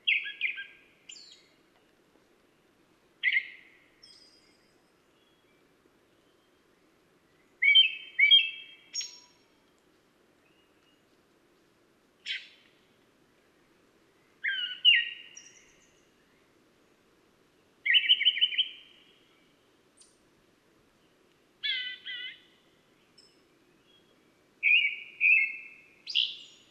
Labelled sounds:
Black Thrush (Turdus infuscatus)
- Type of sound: song